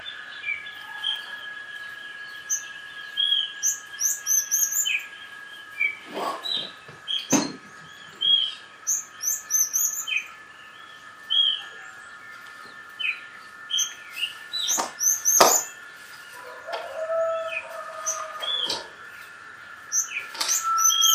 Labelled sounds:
Crowned Slaty Flycatcher (Griseotyrannus aurantioatrocristatus)
- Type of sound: song
- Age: adult
- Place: Reserva do Setor Sítio de Recreio Caraíbas-Goiânia, Goiás, Brazil
- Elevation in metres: 750
- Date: 2020-10-12 5:35